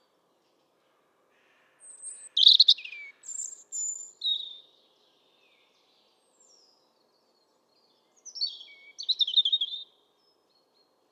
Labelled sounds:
European Robin (Erithacus rubecula)
- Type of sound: song